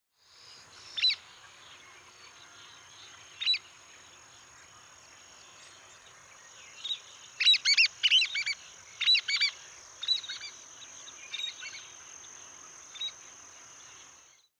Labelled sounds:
Least Tern (Sternula antillarum)
- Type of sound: flight call
- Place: Viera Wetlands, Florida, United States
- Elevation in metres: 10
- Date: 2014-04-09 09:21
- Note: flight over freshwater marsh